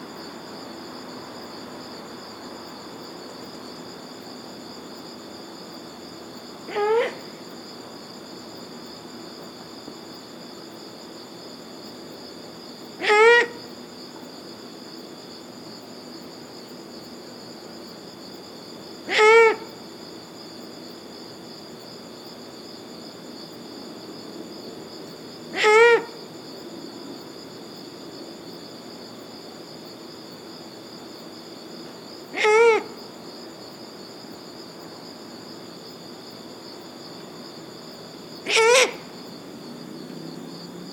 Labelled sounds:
Great Horned Owl (Bubo virginianus)
- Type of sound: call